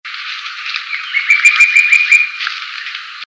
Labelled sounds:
White-eyed Attila (Attila bolivianus)
- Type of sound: song
- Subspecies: bolivianus
- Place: Camino al río Yacuma, Pampas de Santa Rosa del río Yacuma, Beni, Bolivia
- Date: 2011-09-10